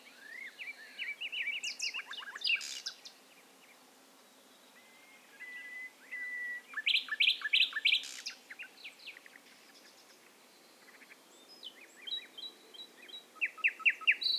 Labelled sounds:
Common Nightingale (Luscinia megarhynchos)
- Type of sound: song